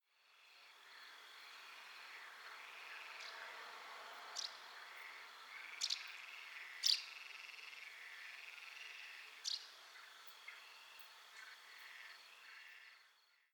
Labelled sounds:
Common House Martin (Delichon urbicum)
- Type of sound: flight call
- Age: adult
- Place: Baix Camp (near Riudecols), Tarragona, Catalunya, Spain
- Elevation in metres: 320
- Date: 2020-04-25 22:00